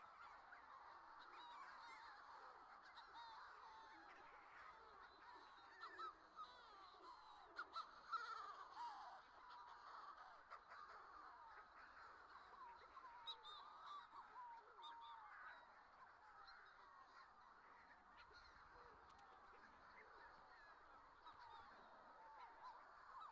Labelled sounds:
Manx Shearwater (Puffinus puffinus)